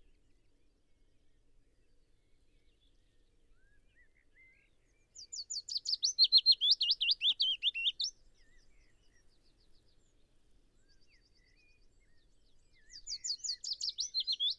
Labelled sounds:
Willow Warbler (Phylloscopus trochilus)
- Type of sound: song